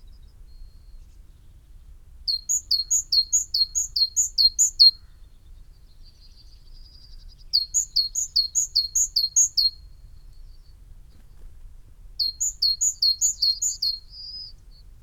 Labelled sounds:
Great Tit (Parus major)
- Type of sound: song